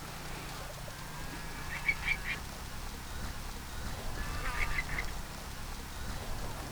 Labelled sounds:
Little Curlew (Numenius minutus)
- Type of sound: call, call when taking off
- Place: Baatsagaan, Bayankhongor, Mongolia
- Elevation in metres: 1300
- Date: 2022-08-14 18:55